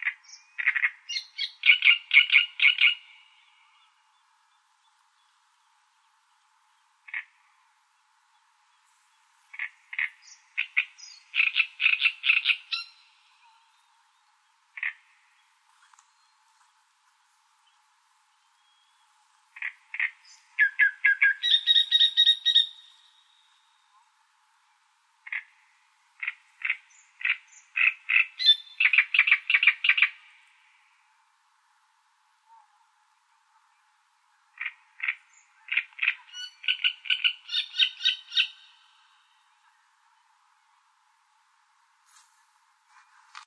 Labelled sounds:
Great Reed Warbler (Acrocephalus arundinaceus)
- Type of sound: song